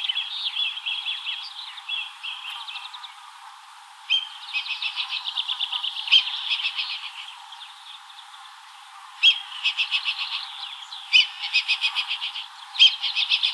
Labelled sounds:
Black Kite (Milvus migrans)
- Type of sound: alarm call